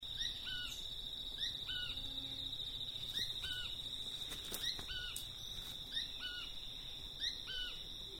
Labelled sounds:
Stripe-breasted Spinetail (Synallaxis cinnamomea)
- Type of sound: song
- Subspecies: cinnamomea
- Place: Laguna Tabacal, Colombia
- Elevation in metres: 1600
- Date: 2011-05-29 08:00